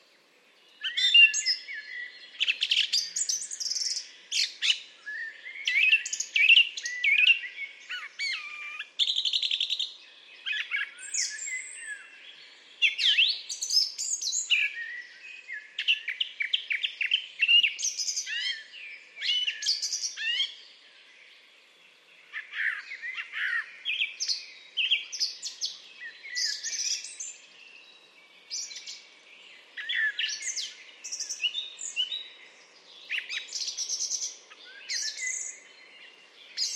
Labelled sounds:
Song Thrush (Turdus philomelos)
- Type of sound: song
- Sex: male
- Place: Bialowieza primeval forest, Poland